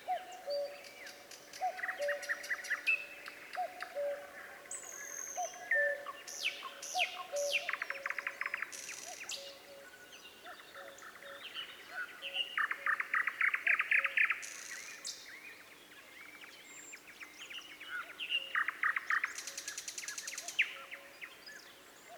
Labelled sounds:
Thrush Nightingale (Luscinia luscinia)
- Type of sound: song